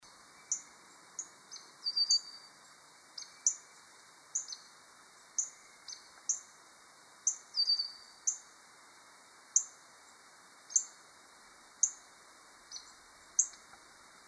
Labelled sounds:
Northern Cardinal (Cardinalis cardinalis)
- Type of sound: call
- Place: Cranberry Lake Park, Oakland County, Michigan, United States
- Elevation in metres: 300
- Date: 2016-04-22 18:00